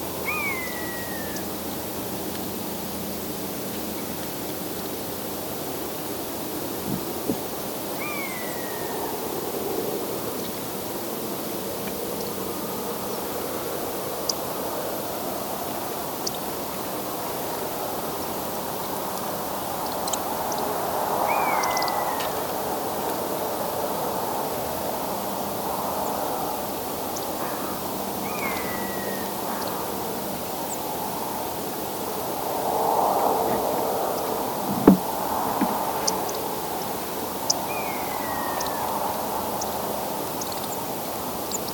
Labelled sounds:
Common Buzzard (Buteo buteo)
- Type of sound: call